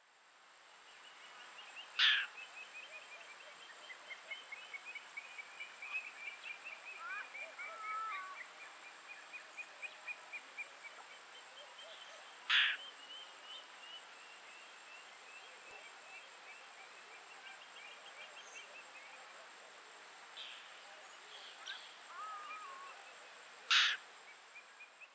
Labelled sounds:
Abyssinian Roller (Coracias abyssinicus)
- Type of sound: call
- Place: Lagune de Somone (Dalaal Diam), Senegal
- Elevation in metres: 0
- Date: 2017-10-09 19:00
- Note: Two birds present, just one calling